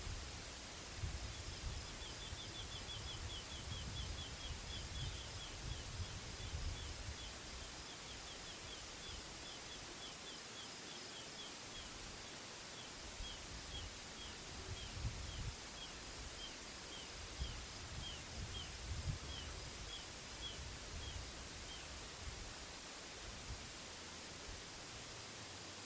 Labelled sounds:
Little Ringed Plover (Charadrius dubius)
- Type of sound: call, flight call, nocturnal flight call
- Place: Monte do Roncanito, Mourão, Évora, Portugal
- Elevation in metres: 150
- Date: 2018-09-02 04:30